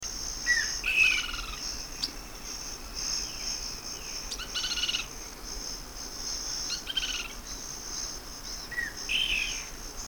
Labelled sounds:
Riparian Antbird (Cercomacroides fuscicauda)
- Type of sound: song
- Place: Madre de Dios; Manu, near Pantiacolla Lodge, Peru
- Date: 1993-10-03
- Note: Previously published on AVoCet as AV10358. Certainty: 100%. ID determined by: not specifically indicated; recordist normally sees birds recorded and indicates if any question; matches some XC cuts. GPS: xeno-canto